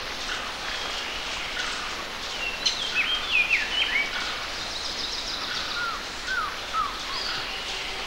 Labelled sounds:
Collared Trogon (Trogon collaris)
- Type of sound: song
- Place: Lagos de Montebello, Chiapas, Mexico
- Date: 2003-04-12 08:30
- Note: ID certainty 80%. (Archiv. tape 166 side A track 1 seq. B)